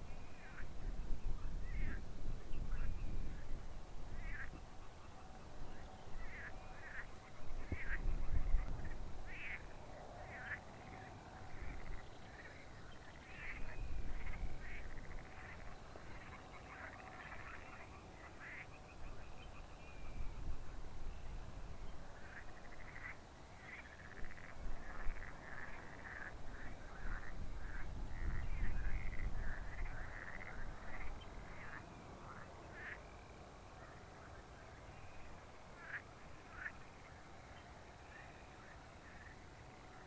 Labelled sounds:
Water Rail (Rallus aquaticus)